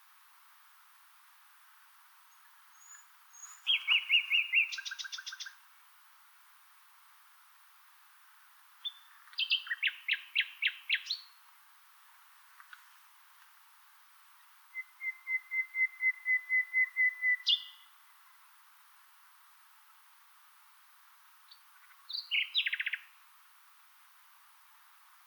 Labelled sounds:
Common Nightingale (Luscinia megarhynchos)
- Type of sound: song